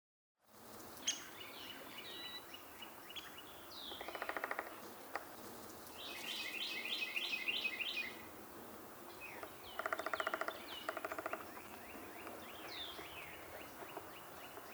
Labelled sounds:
Downy Woodpecker (Dryobates pubescens)
- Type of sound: call, drumming
- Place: Oak Hammock Trail, Merritt Island NWR, Brevard County, Florida, United States
- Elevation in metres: 0
- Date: 2014-02-11 09:12